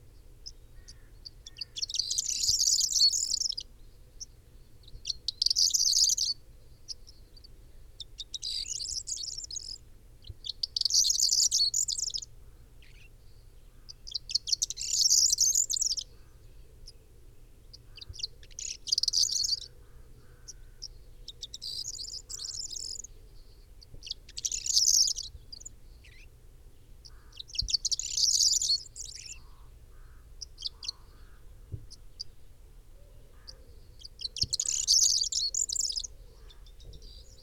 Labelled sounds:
Corn Bunting (Emberiza calandra)
- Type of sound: song